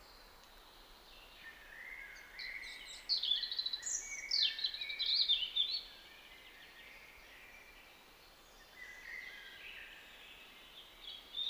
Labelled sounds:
European Robin (Erithacus rubecula)
- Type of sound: song
- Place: Nowa Wieś, leszczyński, Wielkopolskie, Poland
- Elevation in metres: 100
- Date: 2020-06-18 15:39
- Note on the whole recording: Comments: None. Recording modifications: No edits. Recorded using Olympus LS-P1. Habitat (inc. vegetation and level): Mixed forest. Bird in the canopy. Behaviour: N/A. Sex (with ID cues): N/A. Weather and other conditions: Cloudy afternoon. Comments on other birds: Common blackbird and common chaffinch singing throughout. Common chiffchaff singing in the second half of the recording. European nuthatch calling at the end of the recording